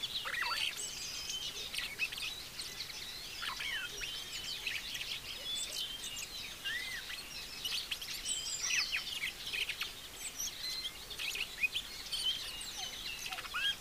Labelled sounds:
Song Thrush (Turdus philomelos)
- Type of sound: subsong